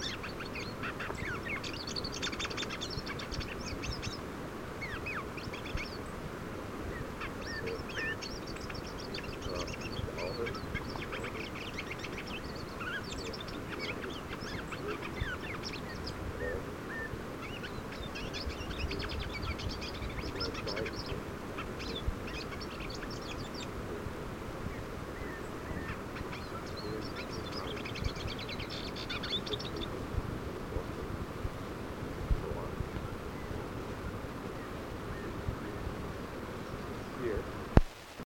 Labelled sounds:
Andean Siskin (Spinus spinescens)
- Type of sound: song